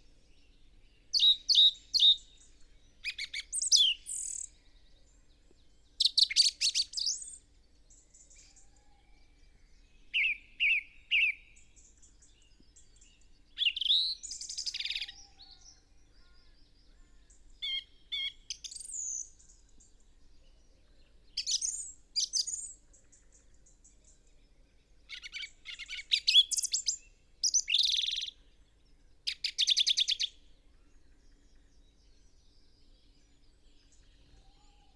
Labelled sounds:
Song Thrush (Turdus philomelos)
- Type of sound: song